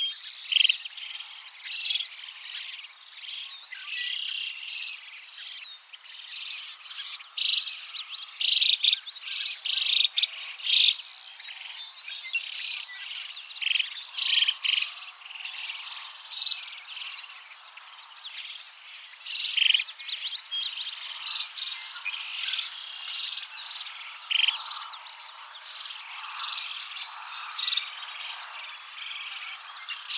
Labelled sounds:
Yellow-headed Blackbird (Xanthocephalus xanthocephalus)
- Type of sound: call